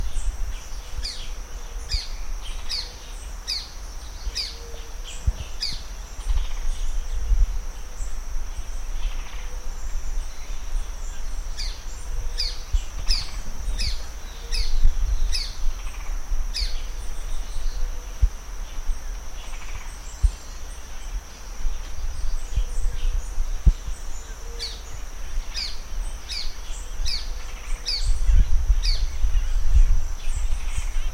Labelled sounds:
Red-rumped Woodpecker (Veniliornis kirkii)
- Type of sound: song?
- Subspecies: kirkii
- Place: Buenaventura Reserve, El Oro, Ecuador
- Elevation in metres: 500
- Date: 2012-08-06 07:46